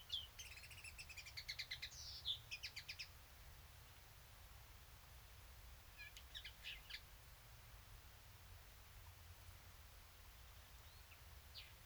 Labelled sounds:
Common Linnet (Linaria cannabina)
- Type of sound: song